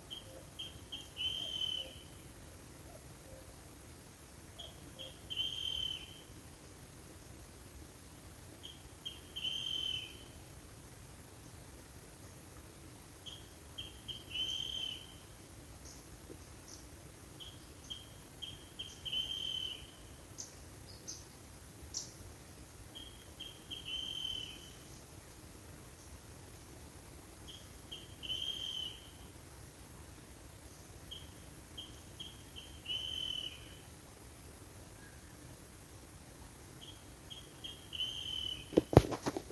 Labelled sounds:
Water Rail (Rallus aquaticus)
- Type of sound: song